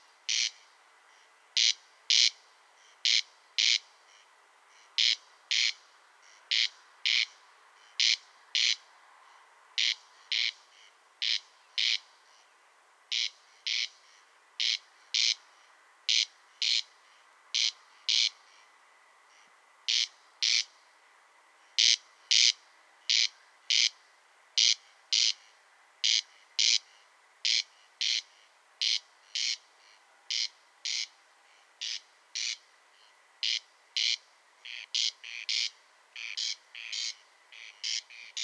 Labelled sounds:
Corn Crake (Crex crex)
- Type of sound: song